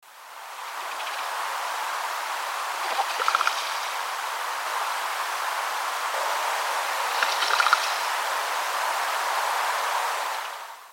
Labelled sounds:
Ruddy Duck (Oxyura jamaicensis)
- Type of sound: display
- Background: Marsh Frog (Rana ridibunda)
- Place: Send, Surrey, England, United Kingdom
- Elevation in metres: 25